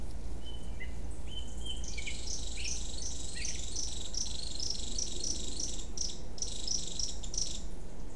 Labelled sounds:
Thorn-tailed Rayadito (Aphrastura spinicauda)
- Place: Estancilla, Valdivia, Chile
- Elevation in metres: 10
- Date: 2024-01-23 14:00